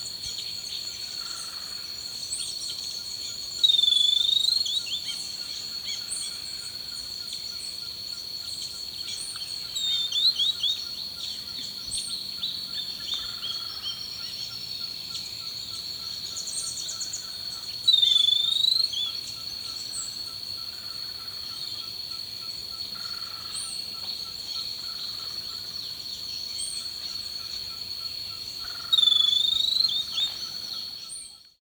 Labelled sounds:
Chestnut-crowned Becard (Pachyramphus castaneus)
- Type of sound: song